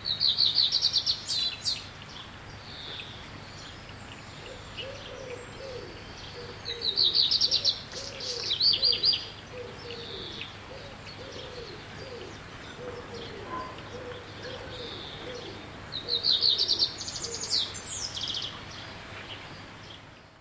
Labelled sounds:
Common Redstart (Phoenicurus phoenicurus)
- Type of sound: song